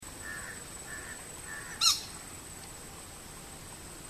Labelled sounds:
Common Moorhen (Gallinula chloropus)
- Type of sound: call
- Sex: male
- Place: Kalapet, Villupuram, Tamil Nadu, India
- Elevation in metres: 30
- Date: 2014-09-08 17:30
- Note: Was the recording modified significantly? No. Habitat: Semi polluted Pond surrounded by degraded Scrub Jungle